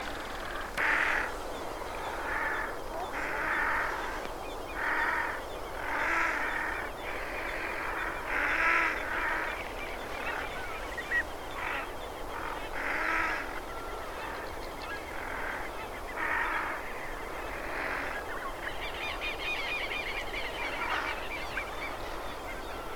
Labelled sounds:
Rosy-billed Pochard (Netta peposaca)
- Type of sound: ID certainty 100%. (Archiv. tape 381 side B track 32 seq. B)